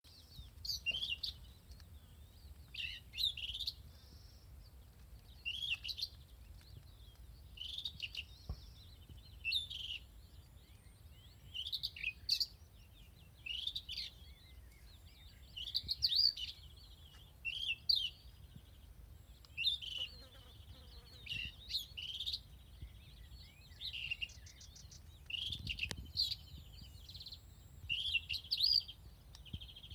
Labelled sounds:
Rufous-tailed Scrub Robin (Cercotrichas galactotes)
- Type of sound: call
- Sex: male
- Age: adult
- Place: Los Palacios (Viñedos), Sevilla, Andalucía, Spain
- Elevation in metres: 20
- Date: 2019-06-16 13:30